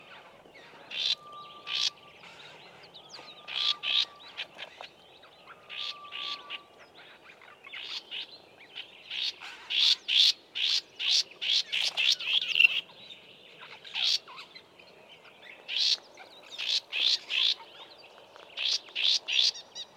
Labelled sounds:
Cape Batis (Batis capensis)
- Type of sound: song
- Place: Makana Local Municipality (near The Haven), Western District, Eastern Cape, South Africa
- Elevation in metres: 400
- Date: 2021-02-27 07:00